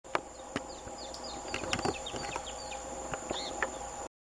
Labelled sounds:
White-throated Flycatcher (Empidonax albigularis)
- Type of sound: call
- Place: Marshes c. 12 km northeast of Ciudad Pemex, Macuspana Municipality, Tabasco, Mexico
- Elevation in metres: 10
- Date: 2015-08-28 10:00
- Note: An additional example of this bird's calls was published in a cut of Myiozetetes similis (XC276809). Habitat was an extensive marsh of dense tule